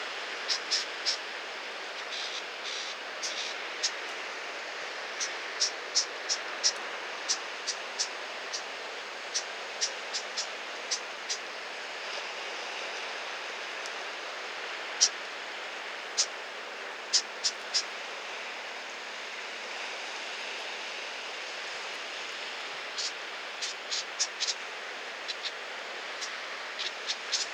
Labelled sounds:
Eurasian Reed Warbler (Acrocephalus scirpaceus)
- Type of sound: buzz, call
- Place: Île-de-Sein, Finistère, Bretagne, France
- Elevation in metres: 0
- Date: 2020-09-01 08:00